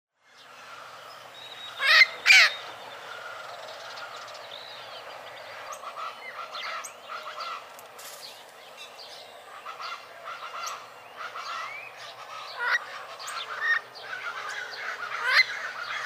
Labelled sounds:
Red-crowned Amazon (Amazona viridigenalis)
- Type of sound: call
- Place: Valley Nature Center, Weslaco, Hidalgo County, Texas, United States
- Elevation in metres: 30
- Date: 2015-05-14 08:09